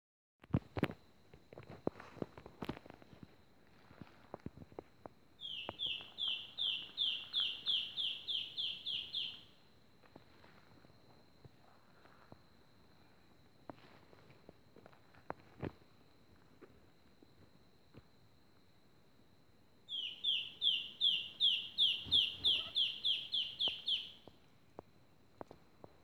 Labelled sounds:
Bare-crowned Antbird (Gymnocichla nudiceps)
- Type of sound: song
- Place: El Paujil ProAves reserve, Colombia
- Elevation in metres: 240
- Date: 2016-07-20 08:00